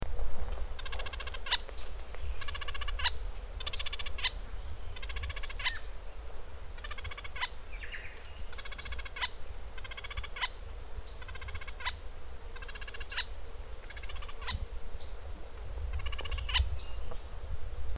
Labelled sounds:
Rufous-capped Spinetail (Synallaxis ruficapilla)
- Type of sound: song
- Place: Forestal Belga (Cruce Caballero), San Pedro, Misiones, Argentina
- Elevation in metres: 420
- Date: 2019-10-13 09:00
- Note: BLL522-16 "AVES ARGENTINAS/AOP Inventario Fauna"